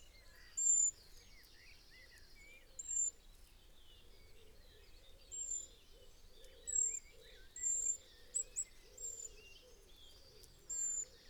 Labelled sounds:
Eurasian Treecreeper (Certhia familiaris)
- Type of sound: call